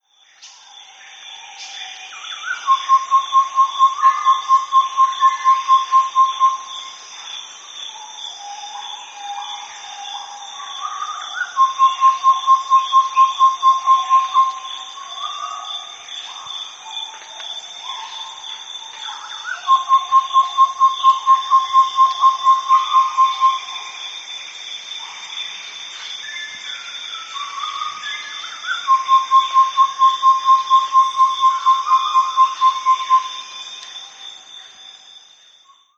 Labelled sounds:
Black-throated Babbler (Stachyris nigricollis)
- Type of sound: song
- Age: adult
- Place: Mersing (near Kahang), Johor, Malaysia
- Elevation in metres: 260
- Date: 2017-06-17 08:30